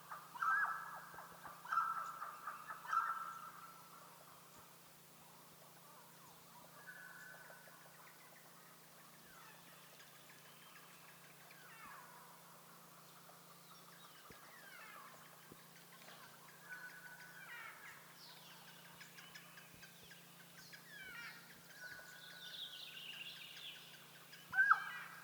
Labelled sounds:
Mountain Quail (Oreortyx pictus)